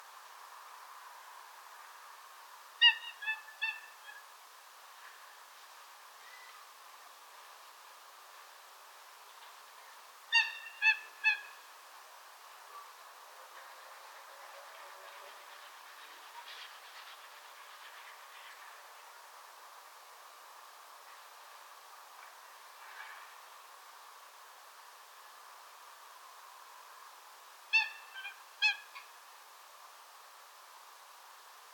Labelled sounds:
Eurasian Coot (Fulica atra)
- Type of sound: flight call, nocturnal flight call
- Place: Arrondissement de Caen (near Feuguerolles-Bully), Calvados, Normandie, France
- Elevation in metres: 60
- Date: 2021-12-20 20:56